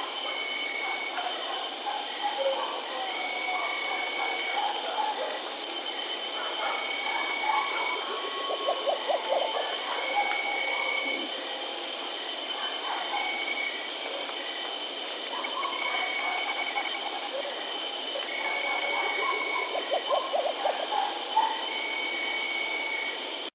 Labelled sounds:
Band-bellied Owl (Pulsatrix melanota)